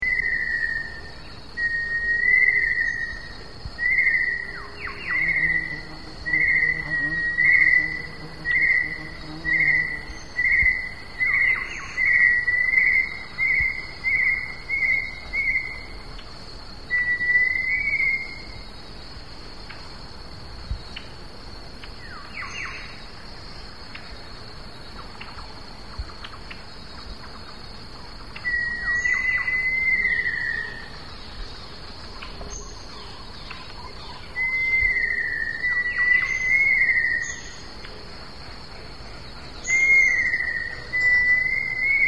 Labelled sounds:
Little Tinamou (Crypturellus soui)
- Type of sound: Song
- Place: Florida, Noel Kempff Mercado NP, Santa Cruz, Bolivia
- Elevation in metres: 200
- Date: 1993-04-23 6:00